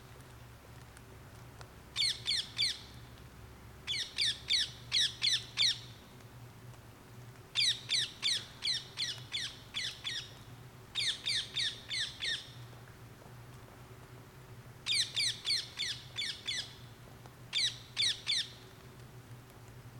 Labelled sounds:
Rose-ringed Parakeet (Psittacula krameri)